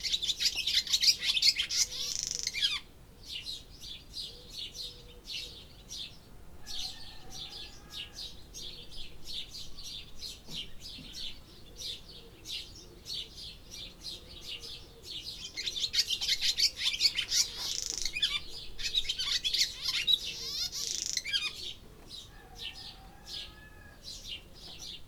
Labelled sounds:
Barn Swallow (Hirundo rustica)
- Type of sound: call